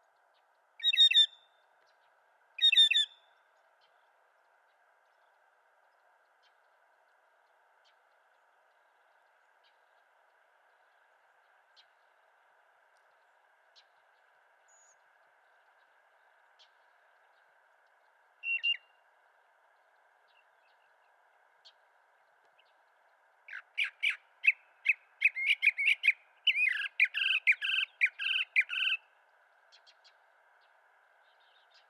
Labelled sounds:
Northern Mockingbird (Mimus polyglottos)